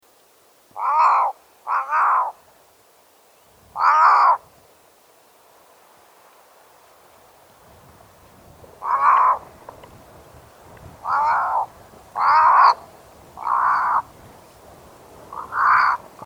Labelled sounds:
Cape Crow (Corvus capensis)
- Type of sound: call
- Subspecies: kordofanensis
- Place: Dinsho, Bale Mnts, Ethiopia
- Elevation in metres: 3200
- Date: 2015-12-13